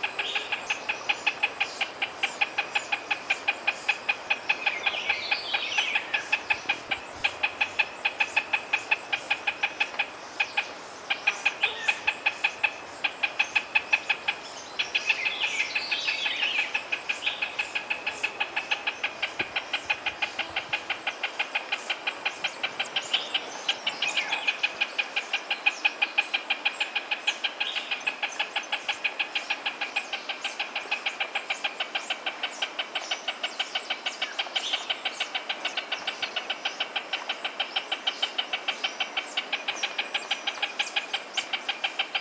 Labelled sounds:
Pinto's Spinetail (Synallaxis infuscata)
- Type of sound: aggressive call